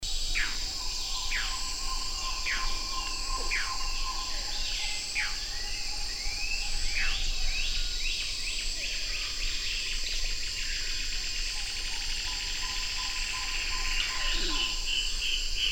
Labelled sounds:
Saturnine Antshrike (Thamnomanes saturninus)
- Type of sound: call, song
- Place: TI Coatá-Laranjal, south of Borba, AM, Brazil
- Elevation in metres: 30
- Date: 2004-08-12 08:42